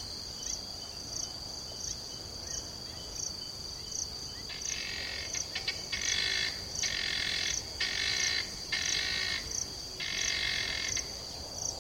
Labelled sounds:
Helmeted Guineafowl (Numida meleagris)